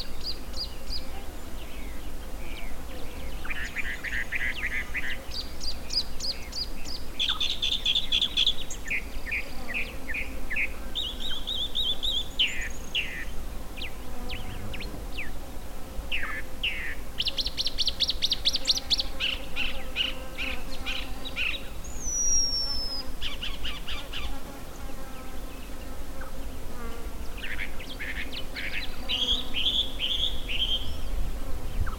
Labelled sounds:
Chalk-browed Mockingbird (Mimus saturninus)
- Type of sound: song